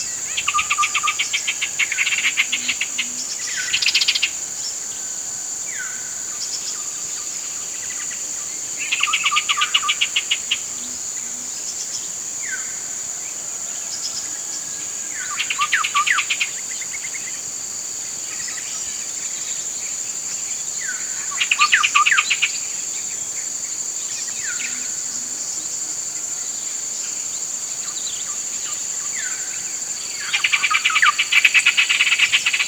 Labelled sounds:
Bold-striped Tit-Babbler (Mixornis bornensis)
- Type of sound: call, song
- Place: Sandakan District (near Sandakan), Bahagian Sandakan, Sabah, Malaysia
- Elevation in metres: 10
- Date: 1982-12-06 07:30